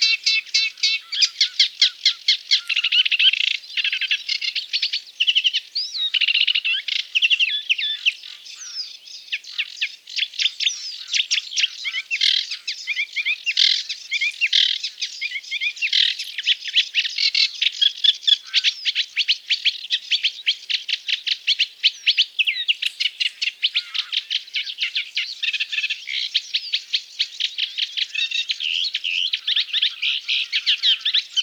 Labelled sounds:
Eurasian Reed Warbler (Acrocephalus scirpaceus)
- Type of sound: song